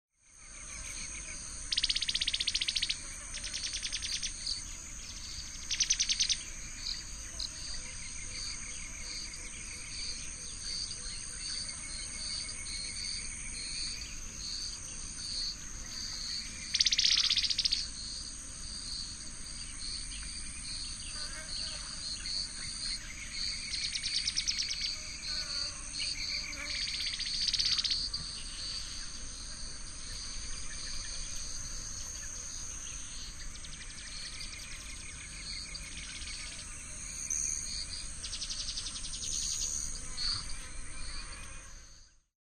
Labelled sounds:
Carruthers's Cisticola (Cisticola carruthersi)
- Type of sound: song
- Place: Murchison falls National Park, Uganda
- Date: 2022-06-17 09:30